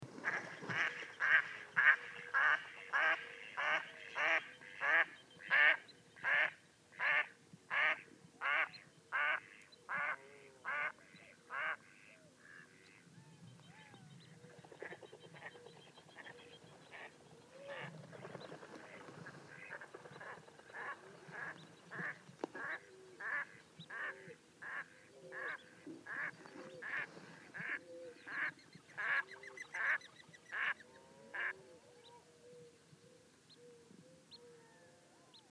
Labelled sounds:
Mexican Duck (Anas diazi)
- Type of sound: call
- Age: adult
- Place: San Simon Cienega, Cochise County, Arizona, United States
- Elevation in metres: 1100
- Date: 2020-03-28 07:20
- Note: first pair taking off was Mexican Duck, the second a pair of Mallards